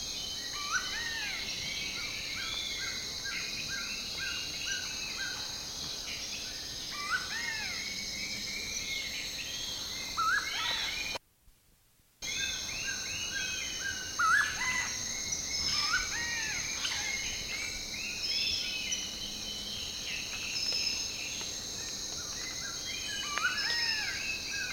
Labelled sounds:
Scaly-breasted Woodpecker (Celeus grammicus)
- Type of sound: song